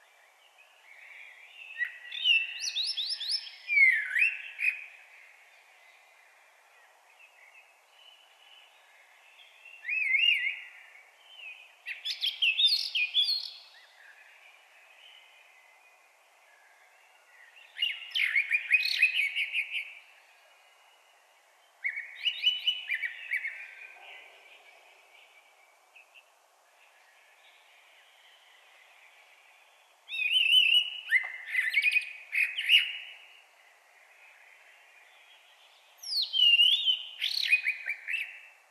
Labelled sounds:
Chinese Blackbird (Turdus mandarinus)